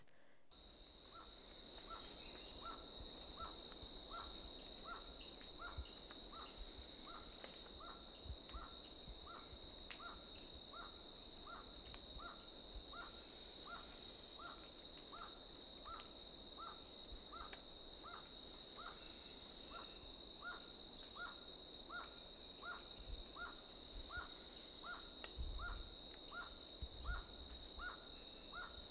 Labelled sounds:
Crimson-rumped Toucanet (Aulacorhynchus haematopygus)
- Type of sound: song
- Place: Inspección de Policía Virolín Cuchilla de la Vieja (Costilla del Fara), Virolín, Charalá, Santander, Colombia
- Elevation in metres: 1750